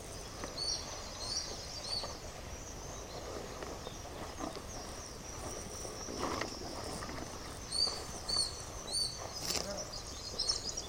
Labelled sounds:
Madagascar Sparrowhawk (Accipiter madagascariensis)
- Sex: female
- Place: Parc Mosa, Mangily, Ifaty, Toliara II, Toliara, Madagascar
- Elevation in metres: 20
- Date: 2016-11-18 07:30
- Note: Calling near the nest